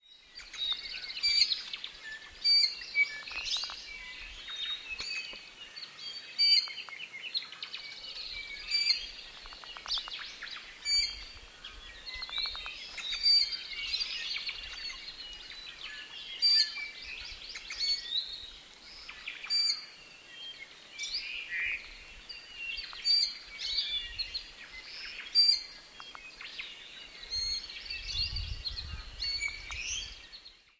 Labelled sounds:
Hawaii Creeper (Loxops mana)
- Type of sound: call, song
- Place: Kipuka Ahiu, Northwest Fragment, Hawaii County, Hawaii, United States
- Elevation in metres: 1800
- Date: 2010-02-15 15:05